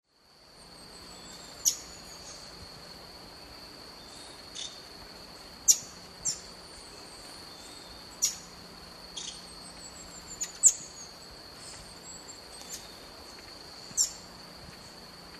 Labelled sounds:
Golden Tanager (Tangara arthus)
- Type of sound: call
- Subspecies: aequatorialis
- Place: Sector El Zarza, Cordillera del Cóndor (Zamora Chinchipe), Ecuador
- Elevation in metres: 1600
- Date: 2012-11-02 11:00